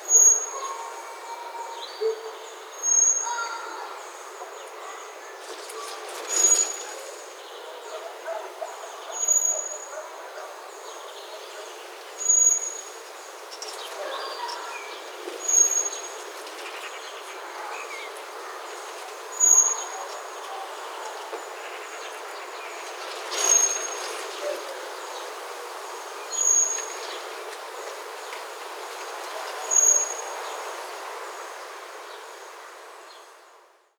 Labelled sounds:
Common Blackbird (Turdus merula)
- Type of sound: call